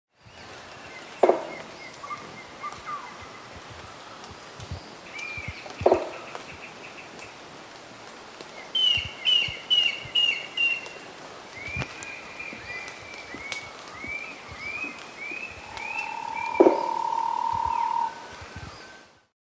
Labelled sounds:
Robust Woodpecker (Campephilus robustus)
- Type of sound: ID certainty 80%. (Archiv. tape 331 side B track 30 seq. B)
- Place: Intervales National Park, Sao Paulo, Brazil
- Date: 2004-08-06 07:30
- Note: ID certainty 80%. (Archiv. tape 331 side B track 30 seq. B)